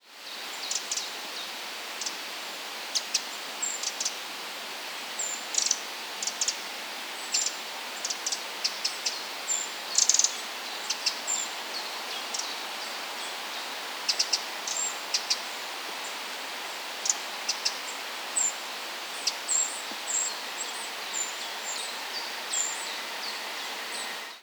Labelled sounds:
Eurasian Wren (Troglodytes troglodytes)
- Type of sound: begging call, call
- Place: Gemeinde Schlins (near Röns), Feldkirch, Vorarlberg, Austria
- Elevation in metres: 600
- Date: 2021-06-25 17:45